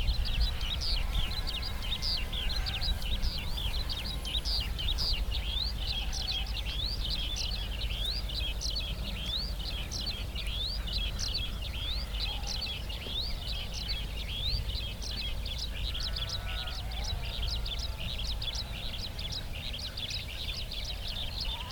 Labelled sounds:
Oriental Skylark (Alauda gulgula)
- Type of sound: song